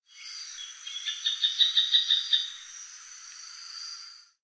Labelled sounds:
Little Woodpecker (Veniliornis passerinus)
- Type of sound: call
- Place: Pantiacolla Lodge, Madre de Dios, Peru
- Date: 2009-07-29 09:00
- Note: ID certainty 100%. (Archiv. tape 546 side A track 101 seq. A)